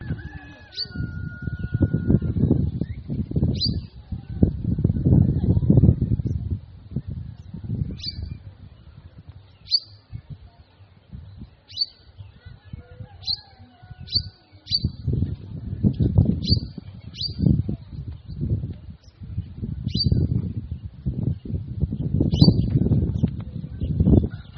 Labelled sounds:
African Pied Wagtail (Motacilla aguimp)
- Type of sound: call
- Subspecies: vidua
- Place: Mandegee farm, oloitoktok, Kenya
- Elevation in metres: 1500
- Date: 2023-11-01 14:38